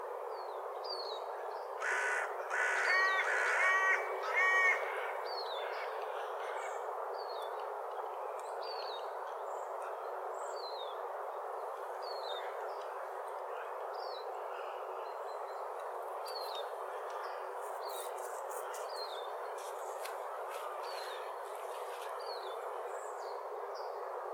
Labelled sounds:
Carrion Crow (Corvus corone)
- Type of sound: call
- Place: Bobingen / Schwettinger -in Bayern, Germany
- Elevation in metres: 516
- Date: 2018-10-15
- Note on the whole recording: " diverent calls" -- in smaller mixed forest... [ ....also at a tree nursey] -- by walk of me {moved with my rollator} ... time/day now: Monday 15.10.2018--...morning ..xx a.m..MEZ . place: (( KUSApoleWOIDmitTEbisWertac15,4km-3F )) . here: ... [month10!!-year2018-walks-µ] .... all birds of this 15.10.18 walkingtour in octob. 18 see here . ..... Plus some other walks in this wood area in October 2018..see here . ... background noise: traffic -- forestry worker -- aircraft -- my rollator -- .. handling with my DM 550